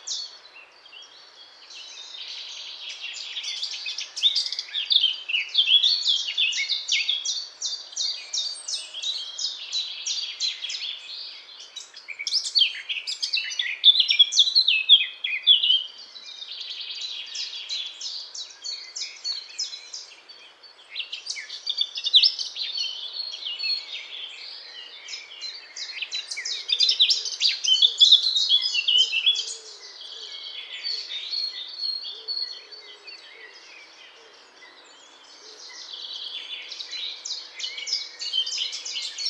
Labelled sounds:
Eurasian Blackcap (Sylvia atricapilla)
- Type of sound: song